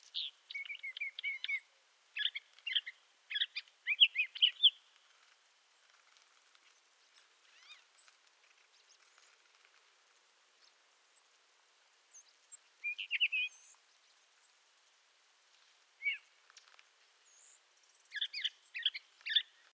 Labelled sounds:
Crissal Thrasher (Toxostoma crissale)
- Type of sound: song